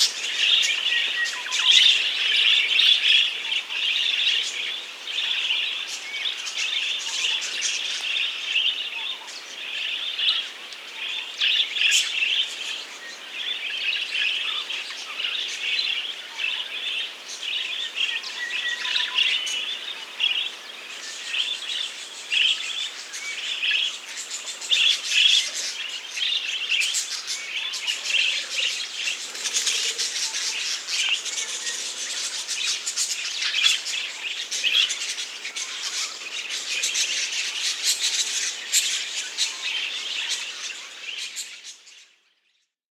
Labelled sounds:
Budgerigar (Melopsittacus undulatus)